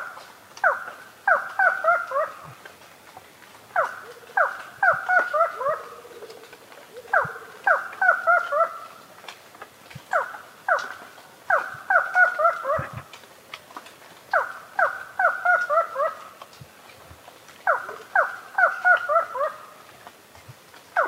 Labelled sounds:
Cryptic Forest Falcon (Micrastur mintoni)
- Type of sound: song